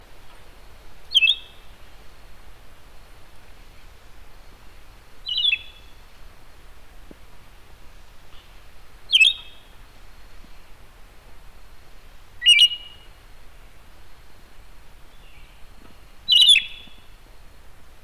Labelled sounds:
Andean Solitaire (Myadestes ralloides)
- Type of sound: song
- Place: Yacambu NP, Lara 1300 -, Venezuela
- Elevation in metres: 1750
- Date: 1997-03-09 06:30